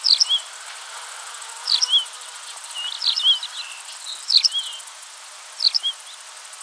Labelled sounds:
Tawny Pipit (Anthus campestris)
- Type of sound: song
- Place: Tudela (near Ablitas), Navarra, Navarra, Spain
- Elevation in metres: 380
- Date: 2018-07-03 07:00